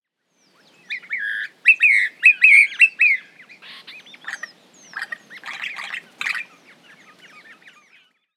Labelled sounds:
Spiny-cheeked Honeyeater (Acanthagenys rufogularis)
- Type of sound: call, song
- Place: Gluepot, South Australia, Australia
- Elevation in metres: 70
- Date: 2016-08-31 08:00